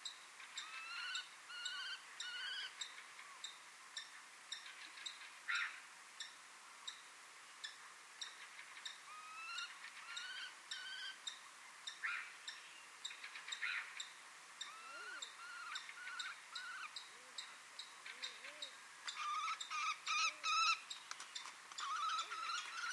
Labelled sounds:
Common Kestrel (Falco tinnunculus)
- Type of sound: call